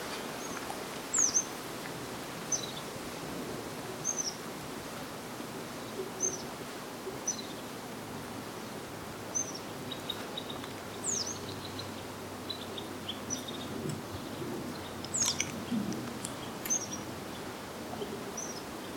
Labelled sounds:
European Crested Tit (Lophophanes cristatus)
- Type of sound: call, imitation
- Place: Arrondissement de Mont-de-Marsan (near Arx), Landes, Nouvelle-Aquitaine, France
- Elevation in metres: 140
- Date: 2022-08-26 10:00